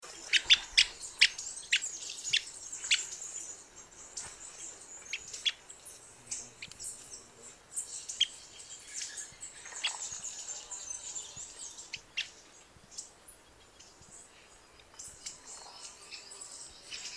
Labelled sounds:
Bar-bellied Woodpecker (Veniliornis nigriceps)
- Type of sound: call
- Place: Yanacocha reserve, Pichincha, Ecuador
- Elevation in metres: 3500
- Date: 2010-07-18 08:00